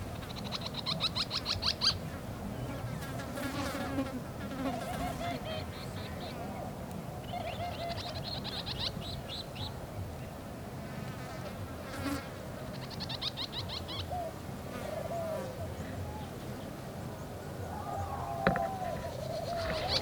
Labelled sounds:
Scissor-tailed Kite (Chelictinia riocourii)